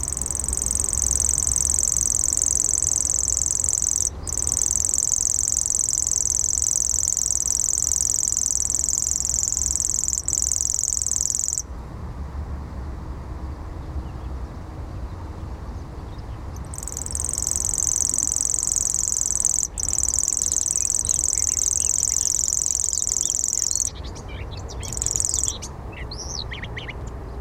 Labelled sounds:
Common Grasshopper Warbler (Locustella naevia)
- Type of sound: song